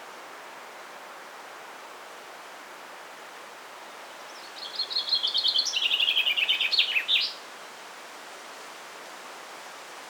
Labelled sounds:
Common Chaffinch (Fringilla coelebs)
- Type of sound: song